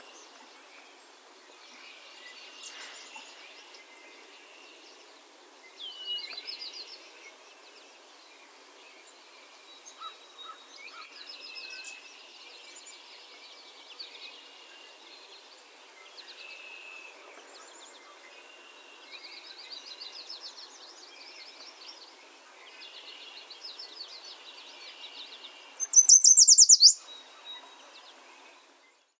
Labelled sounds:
American Yellow Warbler (Setophaga aestiva)